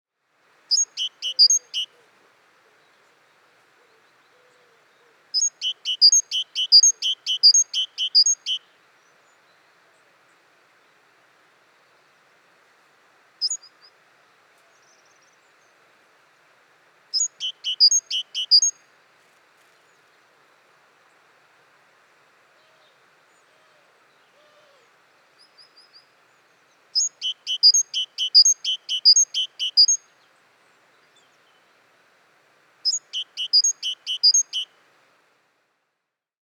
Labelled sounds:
Great Tit (Parus major)
- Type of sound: song
- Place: L'âne qui vole (near Cordes-sur-Ciel), Tarn, Occitanie, France
- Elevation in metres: 180
- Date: 2024-03-15 18:30